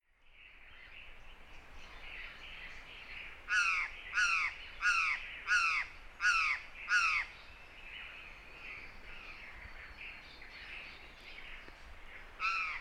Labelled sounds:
Curl-crested Jay (Cyanocorax cristatellus)
- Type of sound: song
- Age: adult
- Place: RPPN Fazenda Renópolis, Santo Antônio do Pinhal, São Paulo, Brazil
- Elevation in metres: 1400
- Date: 2017-04-21 08:30